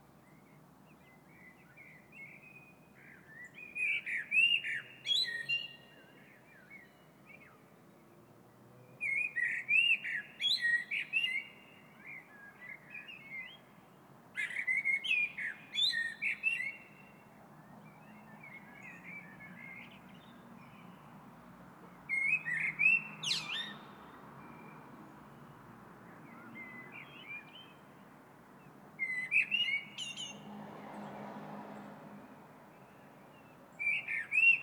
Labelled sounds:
Common Blackbird (Turdus merula)